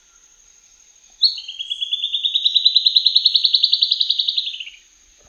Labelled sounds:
Silvered Antbird (Sclateria naevia)
- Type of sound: song
- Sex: male
- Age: adult
- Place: Palestina, Baures, Itenez, Beni Department, Bolivia
- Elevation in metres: 170
- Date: 2020-11-03 06:54